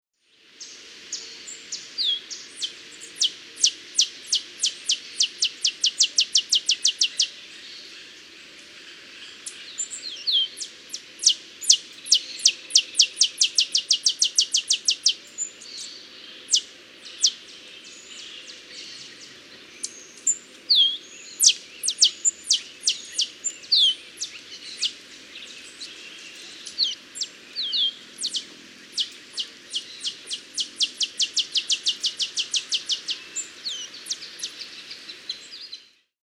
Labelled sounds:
Olive Sparrow (Arremonops rufivirgatus)
- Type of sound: song
- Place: Guacimo road north of Tarcoles river, Puntarenas, Costa Rica
- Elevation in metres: 10
- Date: 2010-03-24 06:45